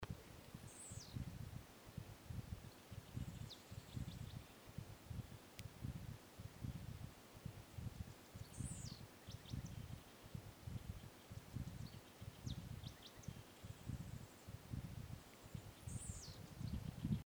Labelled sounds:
Blue-black Grassquit (Volatinia jacarina)
- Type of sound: flight call, song
- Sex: male
- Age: adult
- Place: Alto Barrantes, San Ramón, Provincia de Alajuela, Costa Rica
- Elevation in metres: 1200
- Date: 2020-03-22 07:30